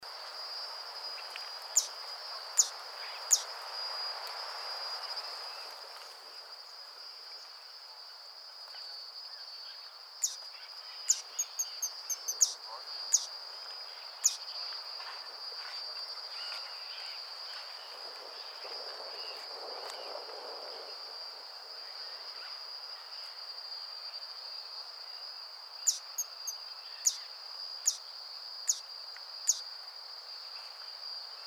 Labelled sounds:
White-bellied Hummingbird (Elliotomyia chionogaster)
- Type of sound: song
- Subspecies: hypoleuca
- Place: Chilon cattle tank, SW of Comarapa, Santa Cruz dept., Bolivia
- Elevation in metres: 1575
- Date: 2009-09-16 13:05
- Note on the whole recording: Natural song from a perched bird underneath the canopy of a Prosopis (?) in semi-arid grazed woodland and scrub